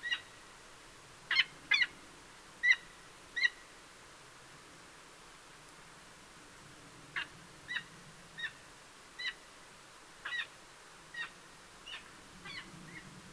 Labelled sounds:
Peregrine Falcon (Falco peregrinus)
- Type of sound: call